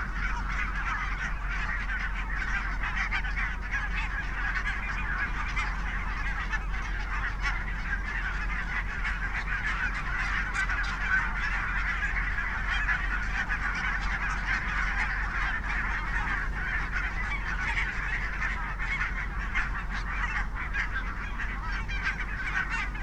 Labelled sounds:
Barnacle Goose (Branta leucopsis)